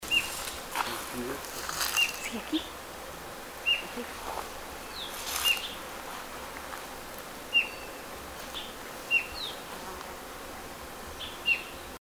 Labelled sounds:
Guatemalan Tyrannulet (Zimmerius vilissimus)
- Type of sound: call
- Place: Finca Las Nubes, overlook 1, Guatemala
- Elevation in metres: 1600
- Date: 2013-03-06 16:30